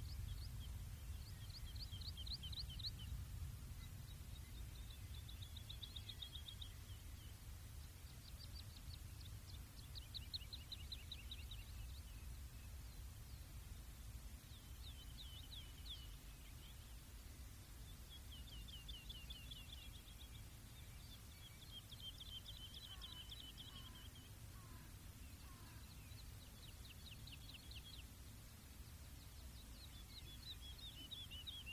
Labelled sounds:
Woodlark (Lullula arborea)
- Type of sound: song